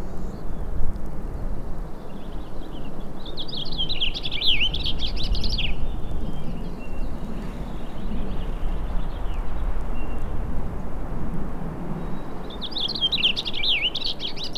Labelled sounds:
Cassin's Finch (Haemorhous cassinii)
- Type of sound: song